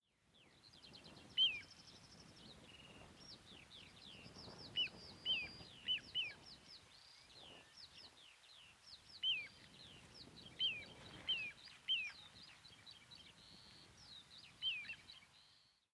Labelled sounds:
Little Ringed Plover (Charadrius dubius)
- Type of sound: call, flight call
- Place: Gmina Rydzyna (near Tarnowa Łąka), leszczyński, wielkopolskie, Poland
- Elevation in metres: 80
- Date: 2019-06-19 15:00